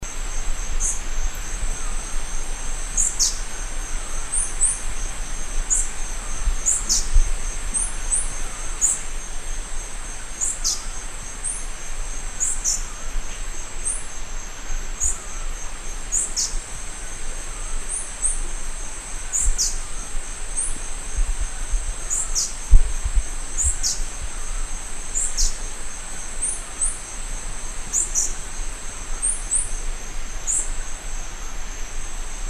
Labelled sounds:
White-shouldered Tanager (Loriotus luctuosus)
- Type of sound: call
- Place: RNA El Paujil, Serrania de las Quinchas, Santander, Colombia
- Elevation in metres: 200
- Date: 2007-06-13 17:12